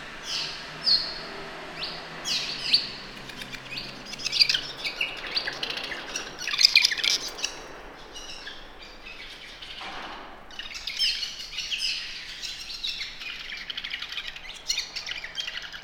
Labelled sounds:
Cave Swallow (Petrochelidon fulva)